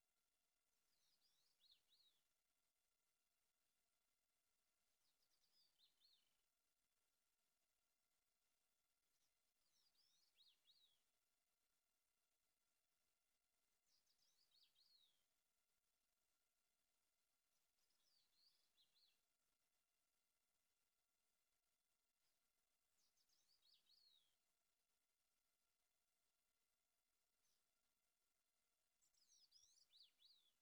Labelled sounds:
Grey-cheeked Thrush (Catharus minimus)
- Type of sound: song